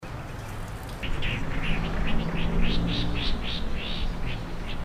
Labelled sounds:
Ayeyarwady Bulbul (Pycnonotus blanfordi)
- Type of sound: call
- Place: Mae Sot, Amphoe Mae Sot, Chang Wat Tak, Thailand
- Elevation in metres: 200
- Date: 2018-11-07 18:00
- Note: Pre-roost. Waste ground/parking with Samanea saman and Muntingia calabura trees; near water; downtown. Recent colonist (pr recently/newly discovered within the Thailand country boundary at time of recording)